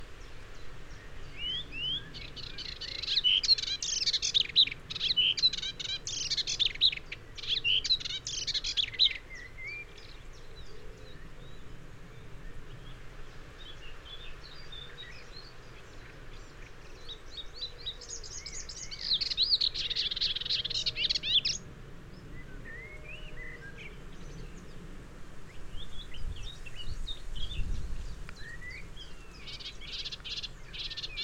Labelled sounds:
Melodious Warbler (Hippolais polyglotta)
- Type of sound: song
- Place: Makegembos, Schelderode, Merelbeke - Belgium, Belgium
- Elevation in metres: 30
- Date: 2017-05-25 19:38